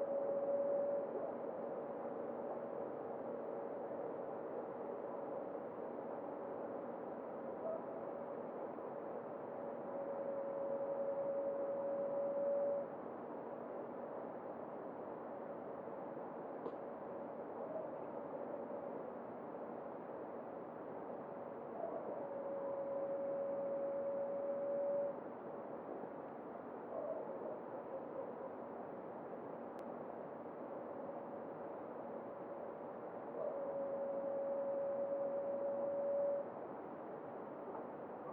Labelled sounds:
Buff-spotted Flufftail (Sarothrura elegans)
- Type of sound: call